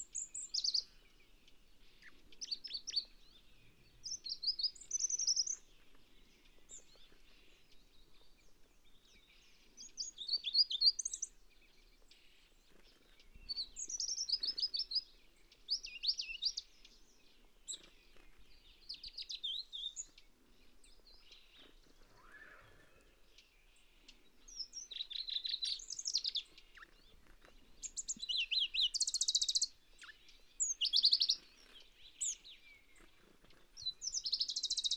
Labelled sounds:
Pallas's Leaf Warbler (Phylloscopus proregulus)
- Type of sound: song